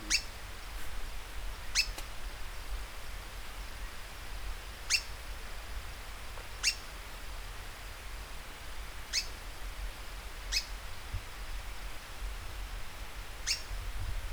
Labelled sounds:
White-throated Spadebill (Platyrinchus mystaceus)
- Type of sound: call
- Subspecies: cancromus
- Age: adult
- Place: Lavras, Rio Bonito, Rio de Janeiro, Brazil
- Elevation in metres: 320
- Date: 2020-02-29 07:45